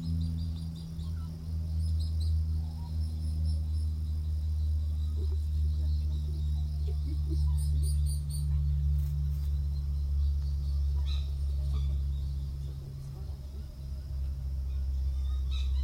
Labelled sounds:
White-necked Petrel (Pterodroma cervicalis)
- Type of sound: call